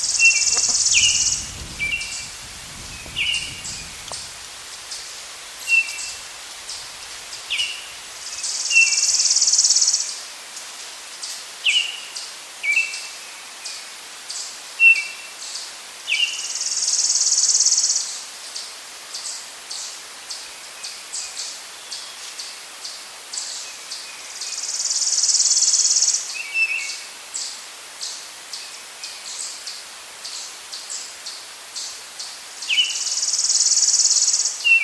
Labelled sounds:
Worm-eating Warbler (Helmitheros vermivorum)
- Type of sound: song